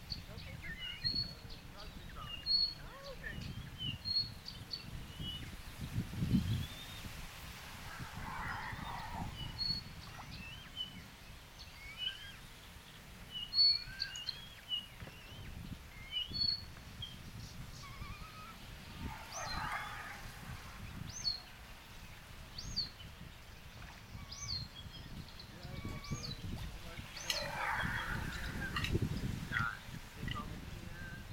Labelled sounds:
Blyth's Reed Warbler (Acrocephalus dumetorum)